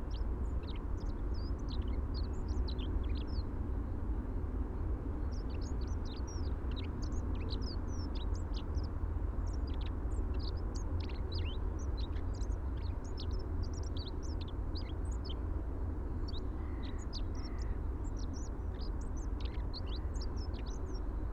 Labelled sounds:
Dunnock (Prunella modularis)